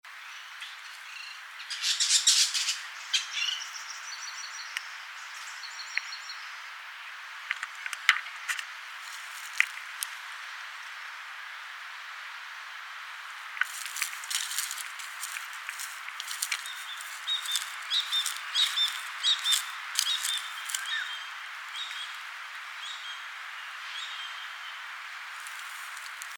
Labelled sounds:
Collared Kingfisher (Todiramphus chloris)